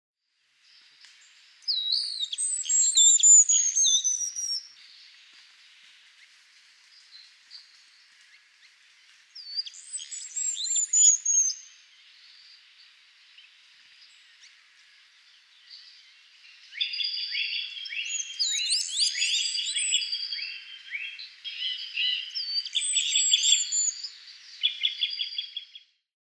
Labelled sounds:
Usambara Weaver (Ploceus nicolli)
- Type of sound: song
- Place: Magamba forest reserve, Tanga, Tanzania
- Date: 2019-11-02 09:00